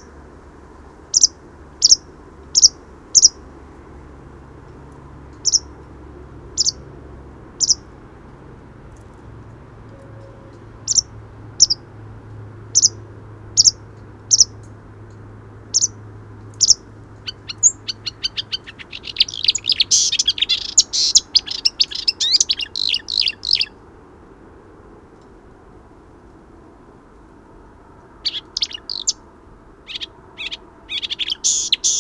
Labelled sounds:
Marsh Warbler (Acrocephalus palustris)
- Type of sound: song